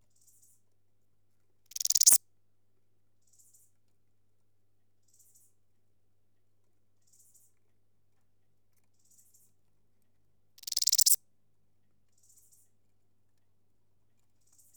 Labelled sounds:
Zapatero's Saddle Bush-cricket (Albarracinia zapaterii)
- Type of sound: calling song